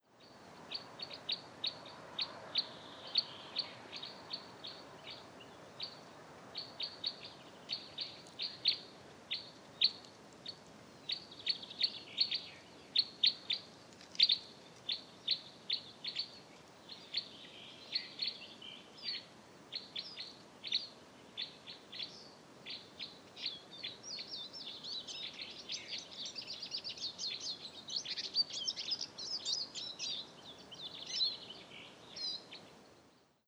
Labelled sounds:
Red Crossbill (Loxia curvirostra)
- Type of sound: flight call
- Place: Degersjön, Umeå Municipality, Västerbottens län, Sweden
- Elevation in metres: 50
- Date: 2022-03-31 09:00